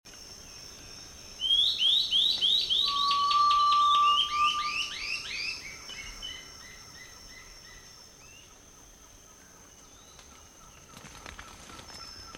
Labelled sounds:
White-cheeked Antbird (Gymnopithys leucaspis)
- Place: PNN Chiribiquete, cunaré- Amú, Colombia
- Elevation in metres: 350
- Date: 2001-01-02